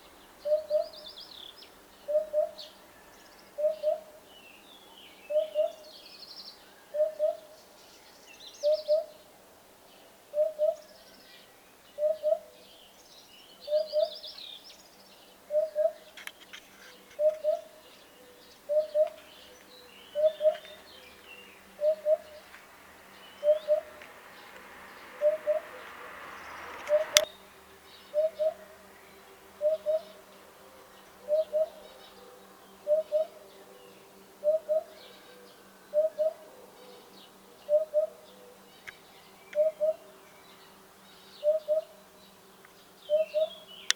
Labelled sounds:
Eurasian Hoopoe (Upupa epops)
- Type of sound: song